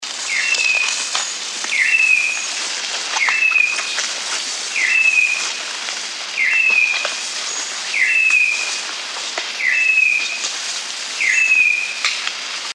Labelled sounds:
Rufous-backed Honeyeater (Ptiloprora guisei)
- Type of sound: song
- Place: 7 corners, near Tari Gap, Southern Highlands, Papua New Guinea
- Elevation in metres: 2700
- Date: 1990-07-18 07:00